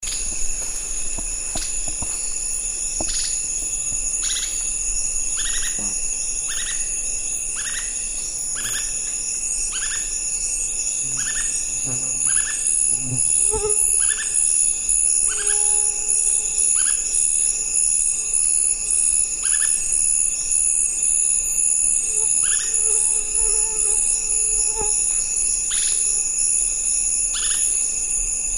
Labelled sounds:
White-chinned Woodcreeper (Dendrocincla merula)
- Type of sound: call, song
- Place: Manu Wildlife Centre, Madre de Dios, Peru
- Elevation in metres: 290
- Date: 2009-10-29 17:10